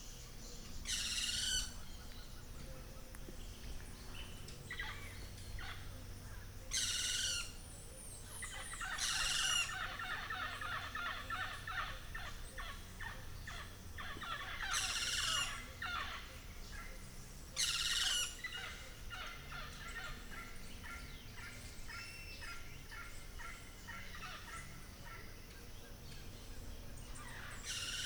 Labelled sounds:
Boat-billed Flycatcher (Megarynchus pitangua)
- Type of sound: song
- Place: Torti, San Francisco Nature Reserve, Panama
- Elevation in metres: 320
- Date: 2017-02-22 07:01
- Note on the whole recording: Boat-billed Flycatcher was singing and flying around, about 6 to 12 m from me, in small trees by the trail